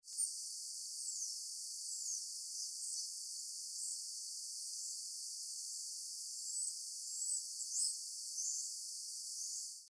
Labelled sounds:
Common Starling (Sturnus vulgaris)
- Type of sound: song
- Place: Riverside South, Ottawa Division, Ontario, Canada
- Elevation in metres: 90
- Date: 2021-02-13 8:45